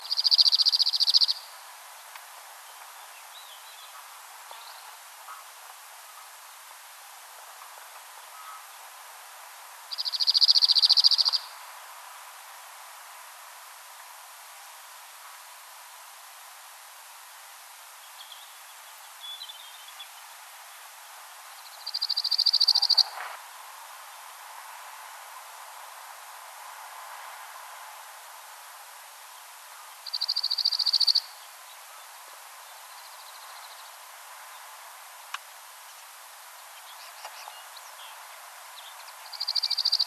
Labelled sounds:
Cirl Bunting (Emberiza cirlus)
- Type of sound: song
- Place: Santu Lussurgiu, Provincia di Oristano, Sardegna, Italy
- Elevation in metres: 950
- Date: 2017-07-15 13:30